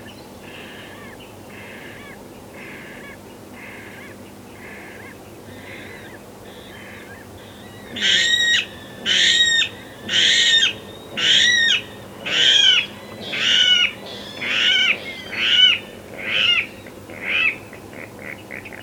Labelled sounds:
Water Rail (Rallus aquaticus)